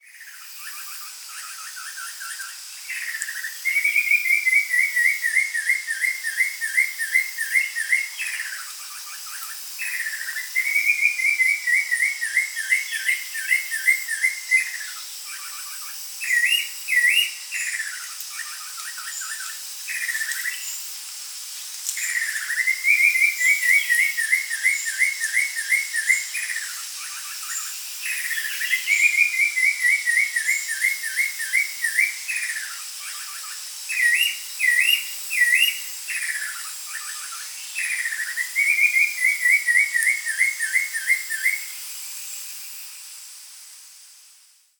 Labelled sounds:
Marbled Wren-Babbler (Turdinus marmoratus)
- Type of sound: song
- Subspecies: grandior
- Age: adult
- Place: Genting Highlands, Pahang, Malaysia
- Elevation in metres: 950
- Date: 2019-03-02 14:00